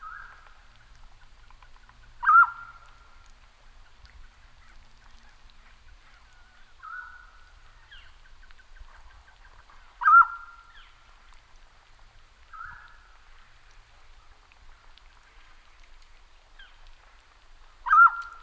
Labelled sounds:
Mountain Quail (Oreortyx pictus)
- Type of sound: song